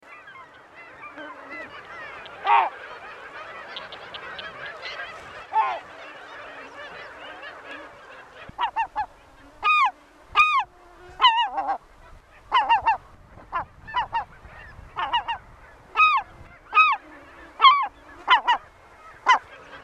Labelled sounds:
Slaty-backed Gull (Larus schistisagus)
- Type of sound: call
- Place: Chukotka, Barykova Cape, Russian Federation
- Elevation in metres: 30
- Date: 2007-07-15 14:00